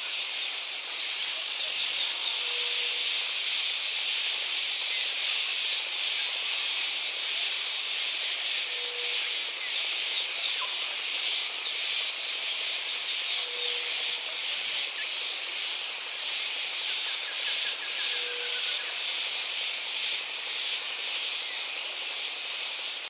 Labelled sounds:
Yellow-browed Sparrow (Ammodramus aurifrons)
- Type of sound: song